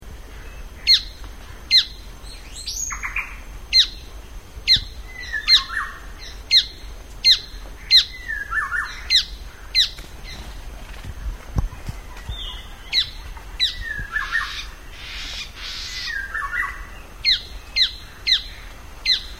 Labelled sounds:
White-flanked Antwren (Myrmotherula axillaris)
- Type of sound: alarm call
- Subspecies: axillaris
- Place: Flor d'Oro, Noel Kempff Mercado NP, Santa Cruz, Bolivia
- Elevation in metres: 200
- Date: 1994-03-09
- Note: Certainty: 99%. After playback. Early morning. Swamp trail. In the forest